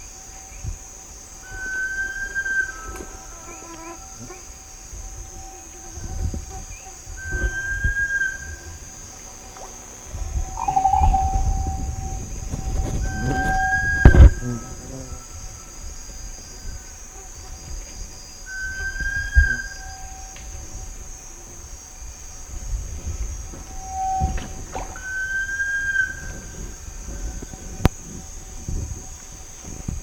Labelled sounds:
Cinereous Tinamou (Crypturellus cinereus)
- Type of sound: call